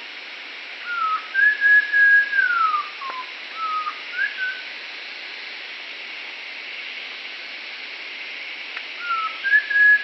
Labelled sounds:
Black-throated Wren-Babbler (Turdinus atrigularis)
- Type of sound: song